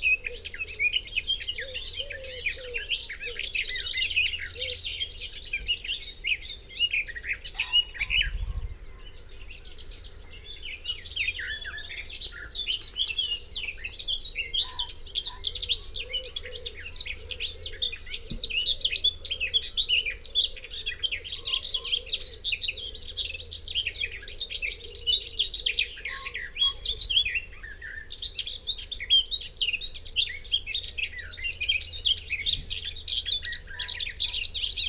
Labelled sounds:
Garden Warbler (Sylvia borin)
- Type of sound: song